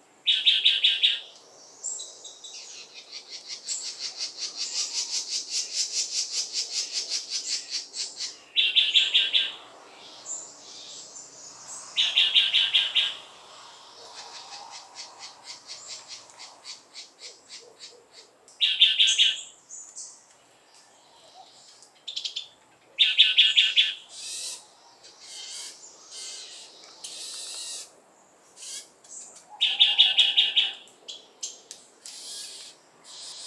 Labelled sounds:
San Andres Vireo (Vireo caribaeus)